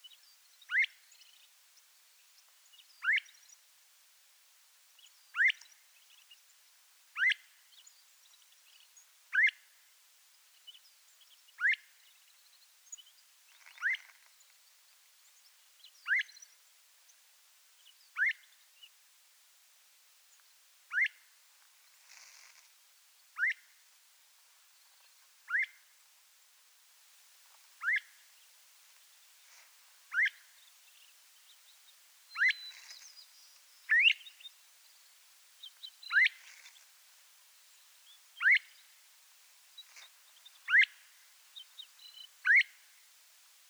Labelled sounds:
LeConte's Thrasher (Toxostoma lecontei)
- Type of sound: call